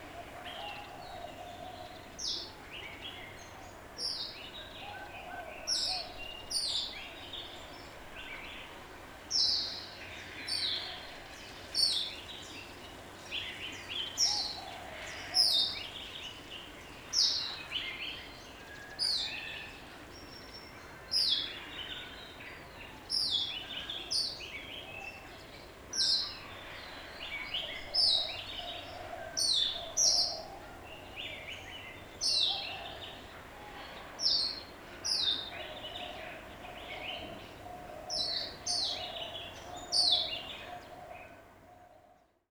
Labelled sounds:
Chestnut-flanked White-eye (Zosterops erythropleurus)
- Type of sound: call